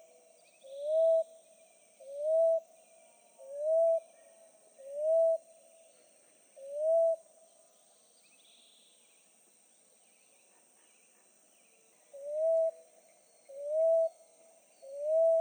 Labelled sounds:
Common Ground Dove (Columbina passerina)
- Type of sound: song